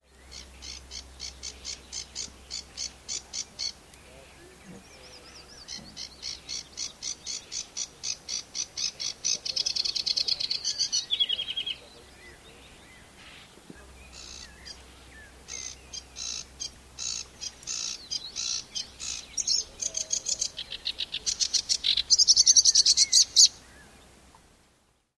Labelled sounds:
Sedge Warbler (Acrocephalus schoenobaenus)
- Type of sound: song
- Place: Estonia (Kloostri bridge), Estonia
- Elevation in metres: 20
- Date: 2011-06-05 16:15